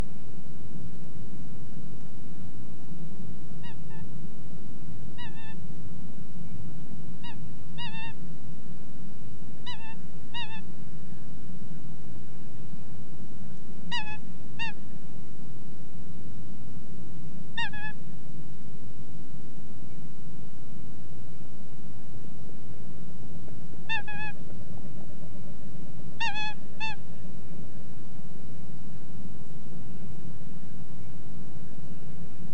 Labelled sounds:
Eurasian Coot (Fulica atra)
- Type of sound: nocturnal flight call
- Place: Tacumshane, Wexford, County Wexford, Ireland
- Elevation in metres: 0
- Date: 2022-04-27 02:00